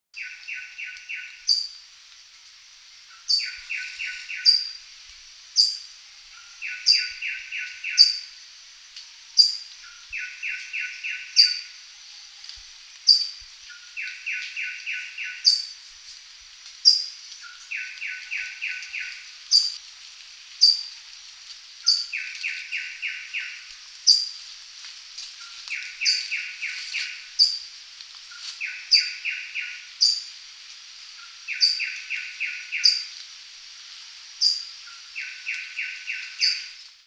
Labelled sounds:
Alström's Warbler (Phylloscopus soror)
- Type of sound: call
- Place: Bokor, Cambodia
- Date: 2008-02-27